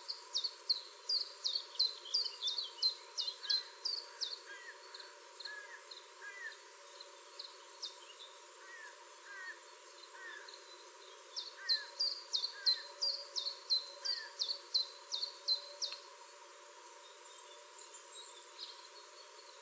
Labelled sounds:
Eurasian Blackcap (Sylvia atricapilla)
- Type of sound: song